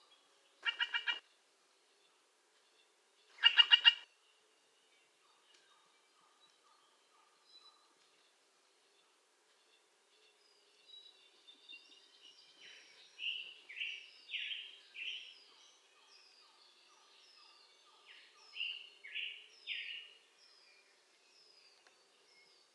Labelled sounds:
Hepatic Tanager (Piranga hepatica)